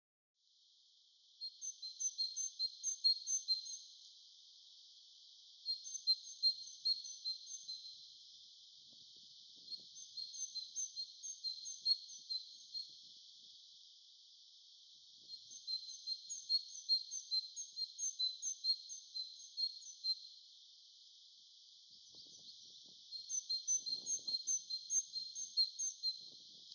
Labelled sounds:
Great Tit (Parus major)
- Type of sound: call, song
- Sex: male
- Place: Laajakallio, Kirkkonummi, Uusimaa, Finland
- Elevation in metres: 20
- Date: 2015-01-29 15:03